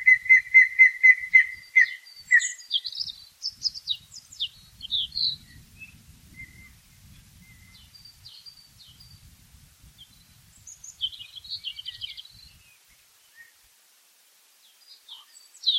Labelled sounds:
Grey-headed Woodpecker (Picus canus)
- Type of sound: call